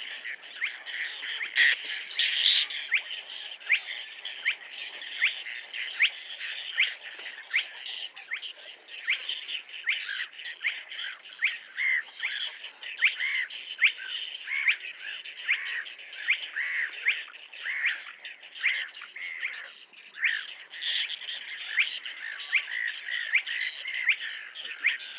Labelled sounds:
Spotted Crake (Porzana porzana)
- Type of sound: song